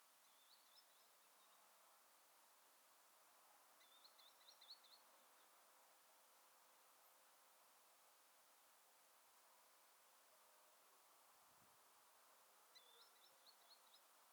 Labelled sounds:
Green Sandpiper (Tringa ochropus)
- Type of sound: flight call, nocturnal flight call
- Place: Landerneau, Finistère, Bretagne, France
- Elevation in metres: 70
- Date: 2022-04-23 23:00
- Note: Nocmig